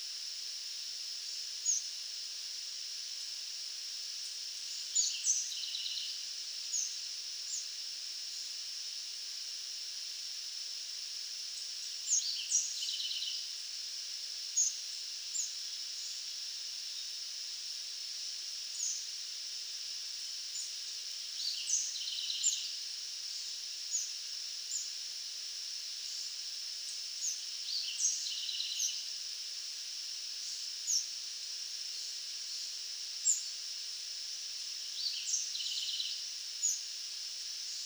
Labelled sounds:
Red-legged Honeycreeper (Cyanerpes cyaneus)
- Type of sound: call